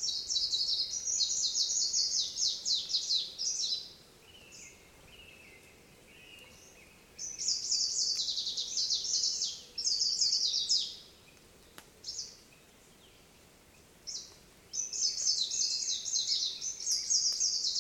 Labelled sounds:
Greenish Warbler (Phylloscopus trochiloides)
- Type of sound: song